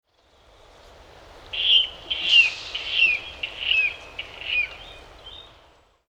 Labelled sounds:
Water Rail (Rallus aquaticus)
- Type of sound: sharming call
- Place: Lagoa de Traba, Laxe, Galicia, Spain
- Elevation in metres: 10
- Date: 2023-02-03 16:30